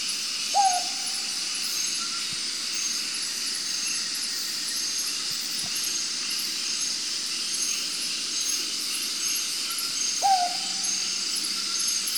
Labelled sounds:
Sunda Scops Owl (Otus lempiji)
- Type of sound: song
- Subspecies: lempiji
- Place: Johor, Panti Forest Reserve, Malaysia
- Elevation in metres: 30
- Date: 2019-10-10 19:30